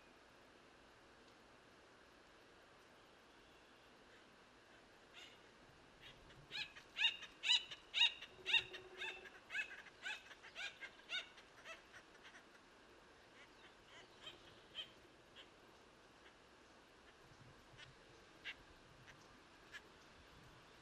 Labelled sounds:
Acorn Woodpecker (Melanerpes formicivorus)